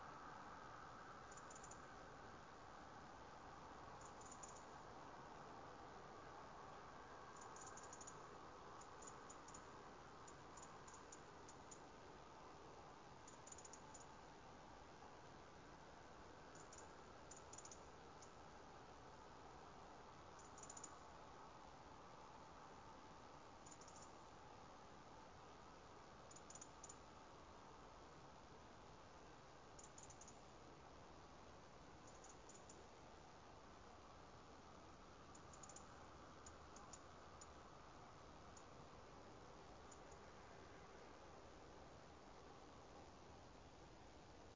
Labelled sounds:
European Robin (Erithacus rubecula)
- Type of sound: alarm call
- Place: Great Britain (near Highbridge), Somerset, England, United Kingdom
- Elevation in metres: 10
- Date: 2021-11-05 04:11
- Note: Any help would be greatly appreciated as this is bugging me, my initial thought was a European Robin alarm call but this can go on for up to 2 minutes & more often than not is heard again less than an hour later, I have been hearing this nightly for over a month now but can't seem to pin it down